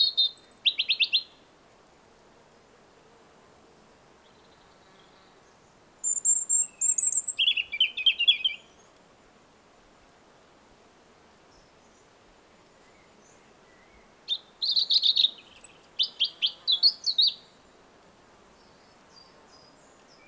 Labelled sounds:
European Robin (Erithacus rubecula)
- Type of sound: song